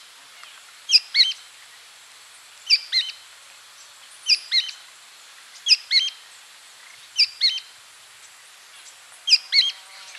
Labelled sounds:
Sooty-fronted Spinetail (Synallaxis frontalis)
- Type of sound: song